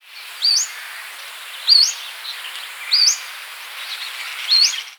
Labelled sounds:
Pacific-slope Flycatcher (Empidonax difficilis)
- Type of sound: call
- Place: Pima Canyon, United States
- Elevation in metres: 1200
- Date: 1993-05-18 07:30